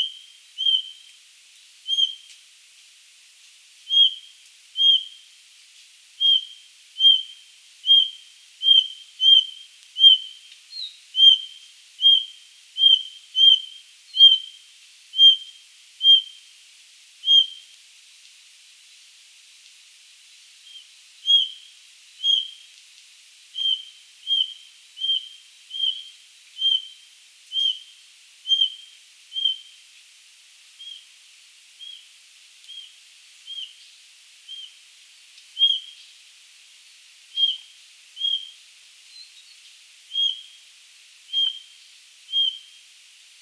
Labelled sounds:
Iringa Akalat (Sheppardia lowei)
- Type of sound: song